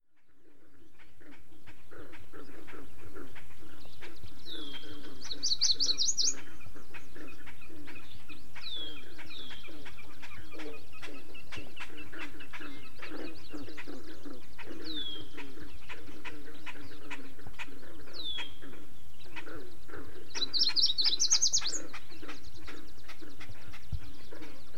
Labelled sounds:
American Yellow Warbler (Setophaga aestiva)
- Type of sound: call
- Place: New Harmony Marsh, Rts 303-304, Canada
- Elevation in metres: 60
- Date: 2020-06-27 05:56